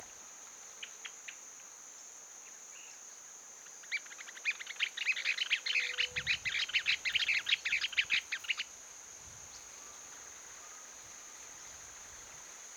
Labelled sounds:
Yellow Tyrannulet (Capsiempis flaveola)
- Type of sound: call, duet
- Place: San Ramon (near San Ramón), Mamore, Beni Department, Bolivia
- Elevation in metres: 140
- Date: 2022-04-16 08:53